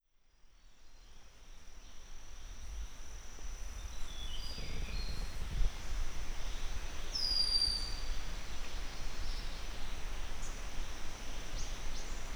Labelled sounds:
Malayan Whistling Thrush (Myophonus robinsoni)
- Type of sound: call
- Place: Fraser's Hill, Pahang, Malaysia
- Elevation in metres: 1200
- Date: 2022-12-16 07:30
- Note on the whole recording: Bird calling from gully with shady streambed near old gatehouse at dawn. Same individual as featured in XC777708. Two cuts, taken within same few minutes